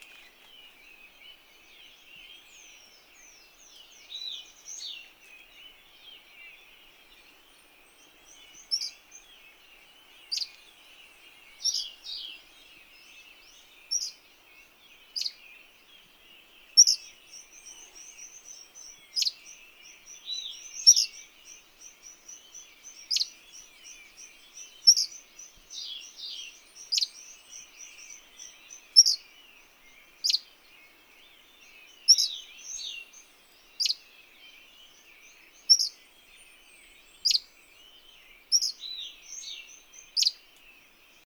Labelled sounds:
Rufous-breasted Chat-Tyrant (Ochthoeca rufipectoralis)
- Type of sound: dawn song